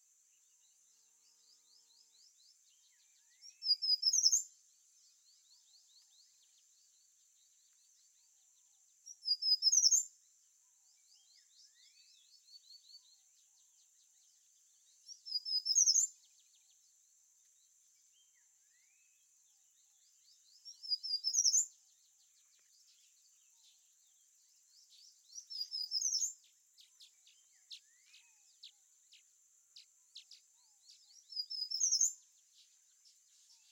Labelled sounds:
Cabanis's Wren (Cantorchilus modestus)
- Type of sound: song